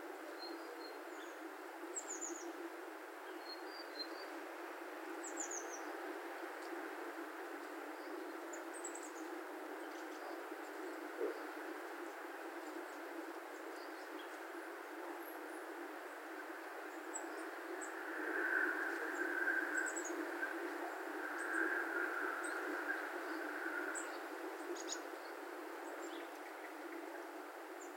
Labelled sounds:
Common Blackbird (Turdus merula)
- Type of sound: call